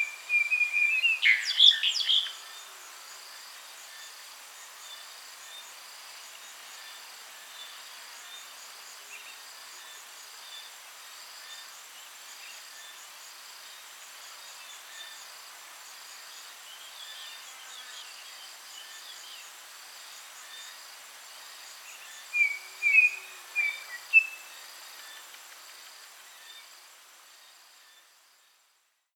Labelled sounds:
Black-collared Starling (Gracupica nigricollis)
- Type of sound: song